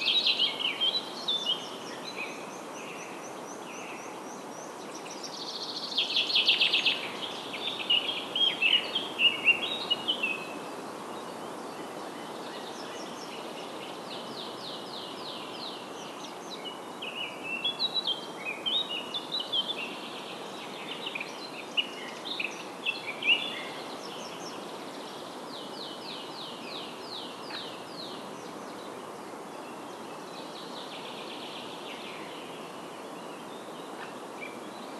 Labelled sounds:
Song Thrush (Turdus philomelos)
- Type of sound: song